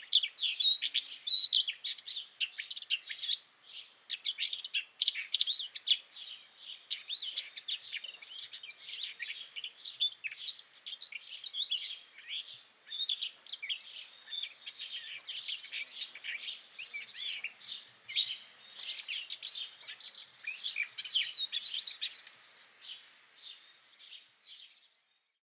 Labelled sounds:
Eurasian Blackcap (Sylvia atricapilla)